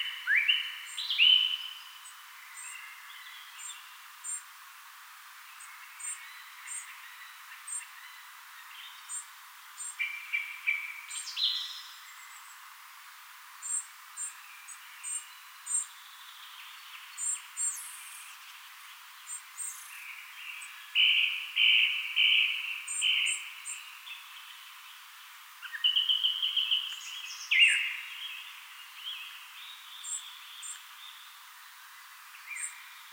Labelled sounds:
Song Thrush (Turdus philomelos)